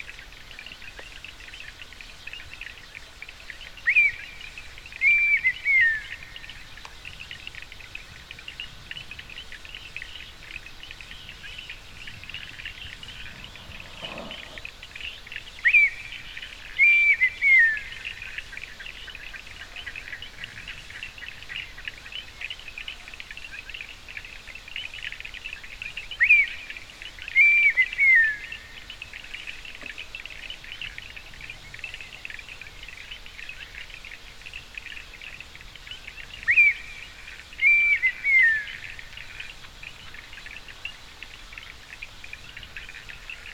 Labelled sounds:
Red-winged Tinamou (Rhynchotus rufescens)
- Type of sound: song